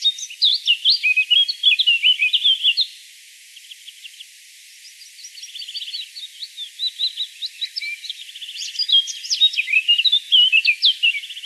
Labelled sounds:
Eurasian Blackcap (Sylvia atricapilla)
- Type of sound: song